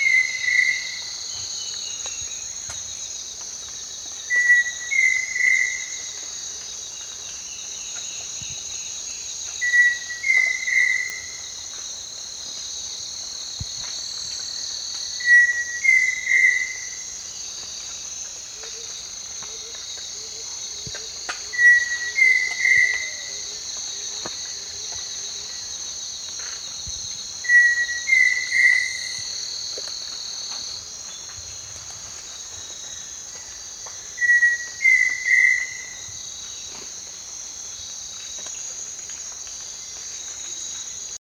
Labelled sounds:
Pheasant Cuckoo (Dromococcyx phasianellus)
- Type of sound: song